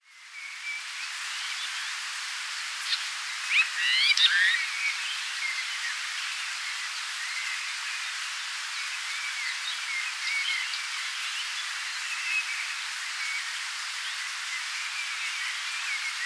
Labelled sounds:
Red-rumped Swallow (Cecropis daurica)
- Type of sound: song
- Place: Ioannina (near Chionades), Epirus, Decentralized Administration of Epirus and Western Macedonia, Greece
- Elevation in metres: 1100
- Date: 2016-06-07 15:30